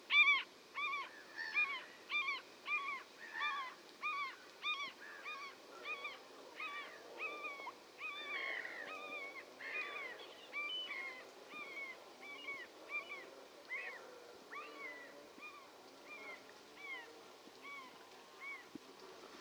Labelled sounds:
Common Gull (Larus canus)
- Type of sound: call, flight call
- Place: Tähtvere Parish, Tartu maakond, Estonia
- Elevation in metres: 30
- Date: 2020-07-06 21:00